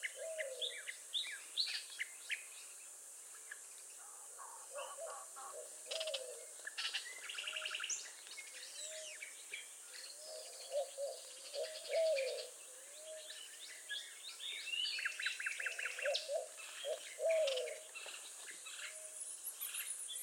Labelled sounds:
Streak-backed Oriole (Icterus pustulatus)